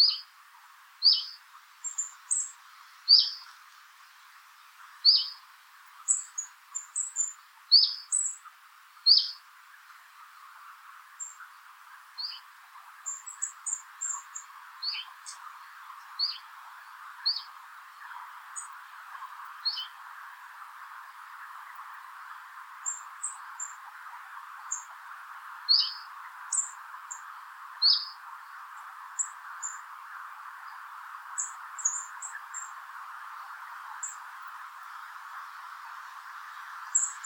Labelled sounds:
Long-tailed Tit (Aegithalos caudatus)
- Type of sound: call